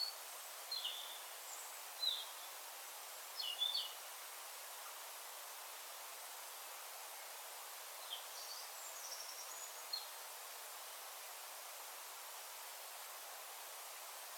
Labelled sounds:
European Robin (Erithacus rubecula)
- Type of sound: song